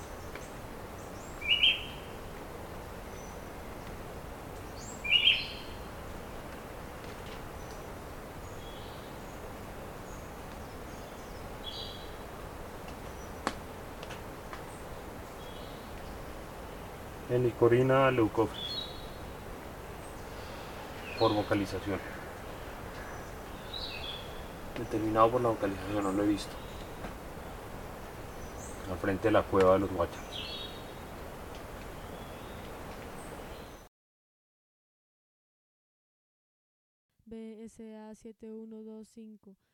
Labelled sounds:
Grey-breasted Wood Wren (Henicorhina leucophrys)